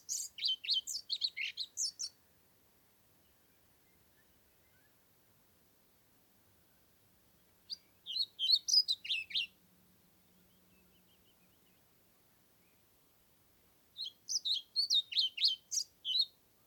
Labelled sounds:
European Pied Flycatcher (Ficedula hypoleuca)
- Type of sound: song